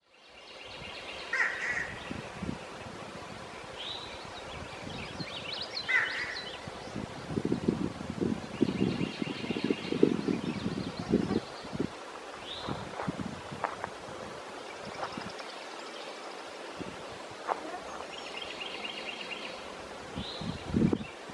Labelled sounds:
Fish Crow (Corvus ossifragus)
- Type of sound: call
- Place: Croatan National Forest, Craven County, North Carolina, United States
- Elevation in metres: 10
- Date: 2015-06-14 11:06